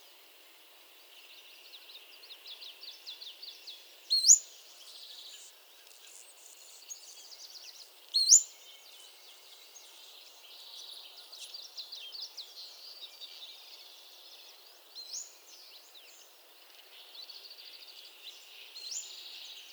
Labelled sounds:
Pacific-slope Flycatcher (Empidonax difficilis)
- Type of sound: call